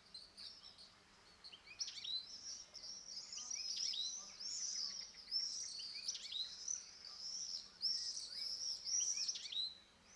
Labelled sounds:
Common Swift (Apus apus)
- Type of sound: flight call